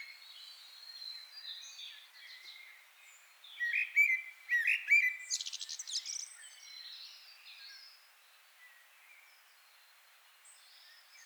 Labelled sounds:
Common Blackbird (Turdus merula)
- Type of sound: song